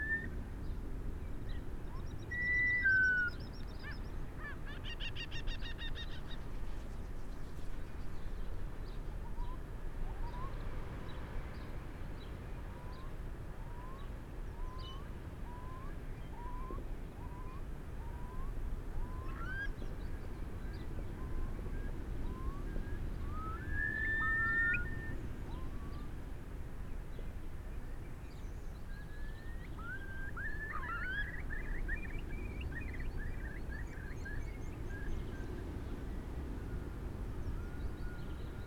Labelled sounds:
Eurasian Curlew (Numenius arquata)
- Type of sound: call
- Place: Dervaig, Argyll and Bute, Scotland, United Kingdom
- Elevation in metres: 0
- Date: 2011-04-11 19:52
- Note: Curlew calls ... not filtered ... parabolic